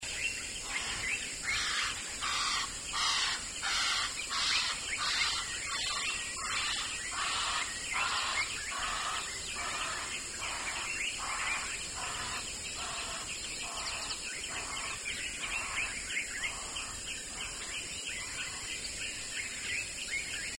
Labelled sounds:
Egyptian Goose (Alopochen aegyptiaca)
- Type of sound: call
- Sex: male
- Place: Pafuri Picnic Area-Kruger, Limpopo, South Africa
- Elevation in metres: 580
- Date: 2008-11-18 05:00